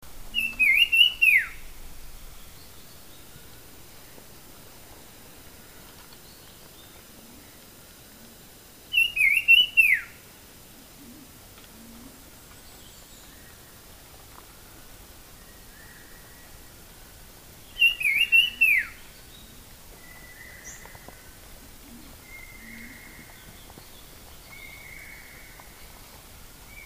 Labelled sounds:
Sikkim Wedge-billed Babbler (Stachyris humei)
- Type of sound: song
- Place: Eaglenest Wildlife Sanctuary, Arunachal Pradesh, India
- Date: 2006-04-11